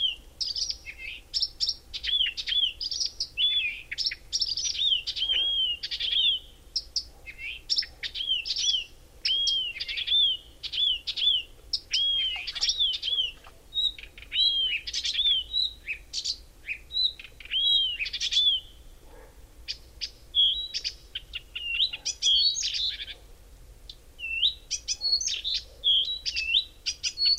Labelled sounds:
Blyth's Reed Warbler (Acrocephalus dumetorum)